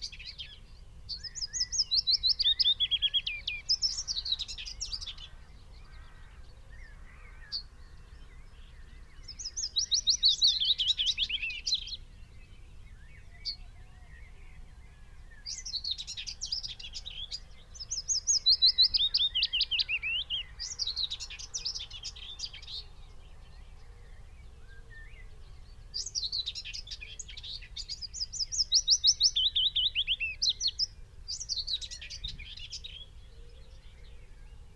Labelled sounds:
Willow Warbler (Phylloscopus trochilus)
- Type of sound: song